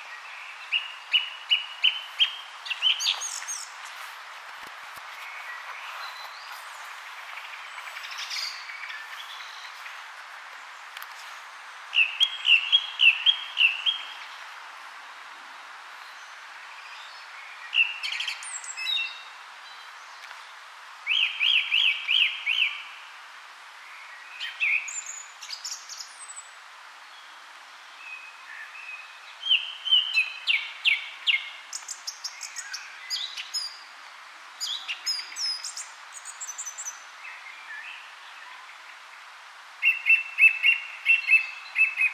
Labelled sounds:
Song Thrush (Turdus philomelos)
- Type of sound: song